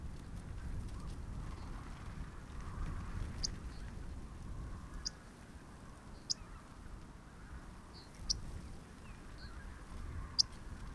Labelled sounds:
Corn Bunting (Emberiza calandra)
- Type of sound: call, song
- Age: adult
- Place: Gmina Osieczna (near Wojnowice), leszczyński, Wielkopolskie, Poland
- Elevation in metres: 70
- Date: 2021-03-12 17:00
- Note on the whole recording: Meadows adjacent to fields. Very windy. Recorder Zoom H1N. No edit